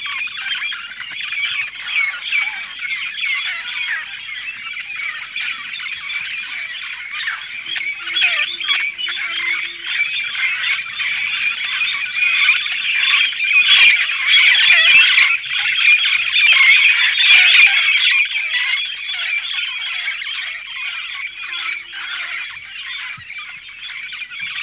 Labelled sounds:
Red-lored Amazon (Amazona autumnalis)
- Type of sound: call